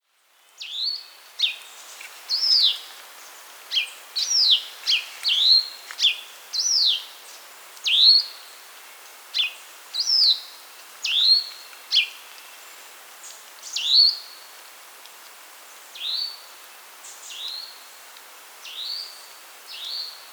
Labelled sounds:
Hutton's Vireo (Vireo huttoni)
- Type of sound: song
- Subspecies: obscurus
- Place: Dugualla State Park, Whidbey Island, Washington, United States
- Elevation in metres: 120
- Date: 2022-09-23 13:22